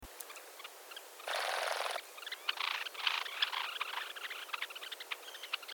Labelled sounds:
Red-necked Phalarope (Phalaropus lobatus)
- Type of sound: Call
- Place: Shetland, United Kingdom
- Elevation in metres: 20
- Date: 2009-06-11
- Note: Two birds chatter then mating with wings hitting water